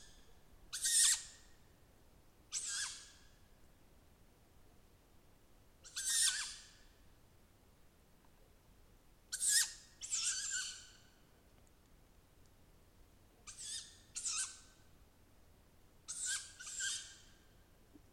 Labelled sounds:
Tawny Owl (Strix aluco)
- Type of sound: begging call
- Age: juvenile
- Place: Gmina Fredropol (near Kalwaria Pacławska), przemyski, Województwo podkarpackie, Poland
- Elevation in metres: 340
- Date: 2017-06-22 22:00
- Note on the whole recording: 4 young